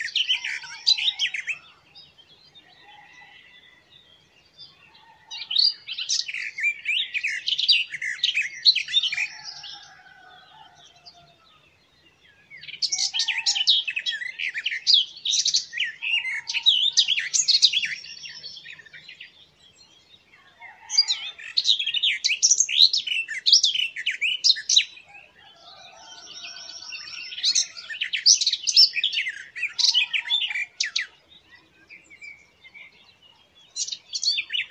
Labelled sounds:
Garden Warbler (Sylvia borin)
- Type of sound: song